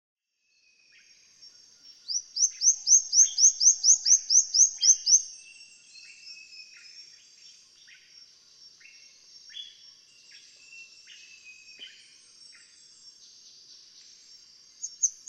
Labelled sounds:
Olive-backed Sunbird (Cinnyris jugularis)
- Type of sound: song
- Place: Rainforest Discovery Center, Sepilok, Sabah, Borneo, Malaysia
- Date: 2017-02-10 06:15